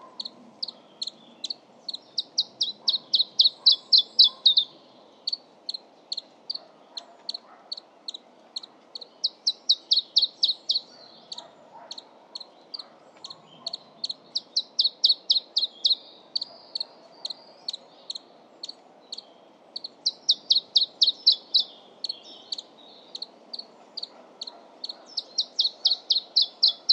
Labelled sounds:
Iberian Chiffchaff (Phylloscopus ibericus)
- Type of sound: subsong